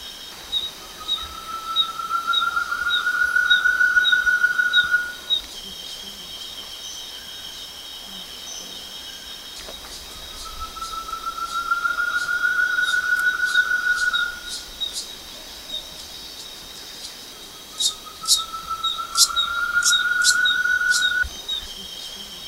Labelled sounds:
Black-headed Antthrush (Formicarius nigricapillus)
- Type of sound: song